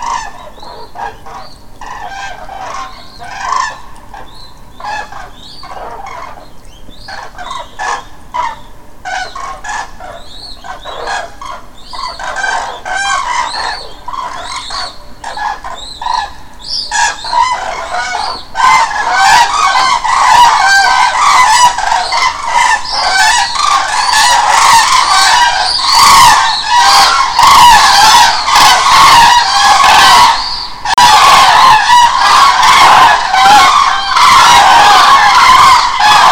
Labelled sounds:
Common Crane (Grus grus)